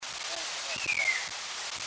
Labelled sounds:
Ocellated Tapaculo (Acropternis orthonyx)
- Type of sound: song
- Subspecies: orthonyx
- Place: Finca La Zulia, cerca de Vereda La Cascada, Anzoategui, Tolima, Colombia
- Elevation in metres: 3400
- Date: 1999-08-10 10:10